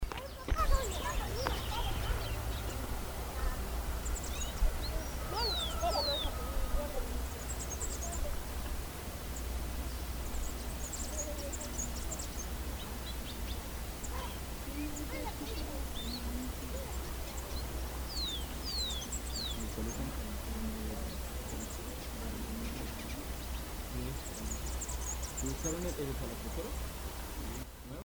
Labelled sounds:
Cinereous Conebill (Conirostrum cinereum)
- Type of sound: song
- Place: Lake Huacarpay, Cusco, Peru
- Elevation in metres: 3000
- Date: 2011-11-09 08:00